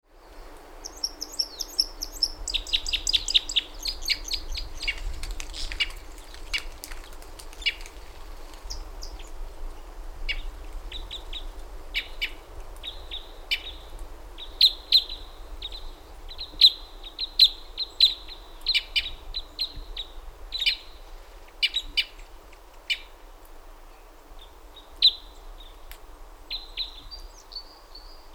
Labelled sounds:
Red Crossbill (Loxia curvirostra)
- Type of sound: call, flight call, song
- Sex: male
- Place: Gmina Lipowiec Kościelny, mławski, mazowieckie, Poland
- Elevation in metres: 170
- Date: 2017-02-27 09:00
- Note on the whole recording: Five adult males and one immature male of type X. In the larch woods